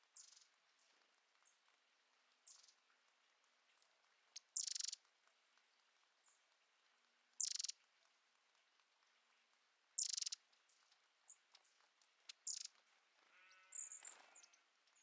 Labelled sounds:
Long-tailed Tit (Aegithalos caudatus)